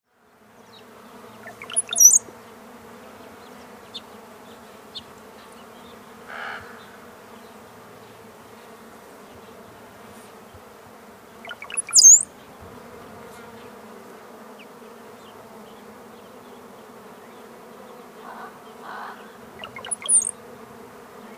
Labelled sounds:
Brown-headed Cowbird (Molothrus ater)
- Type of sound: song
- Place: Barker Dam, Joshua Tree NP, California, United States
- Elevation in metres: 1280
- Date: 2010-06-27 9:00